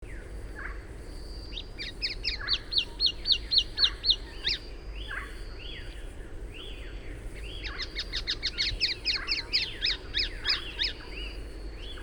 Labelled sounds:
Brown-backed Honeyeater (Ramsayornis modestus)
- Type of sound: song
- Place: Alva, Queensland, Australia
- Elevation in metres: 10
- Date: 2011-11-03 05:00
- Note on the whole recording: zone to mangrove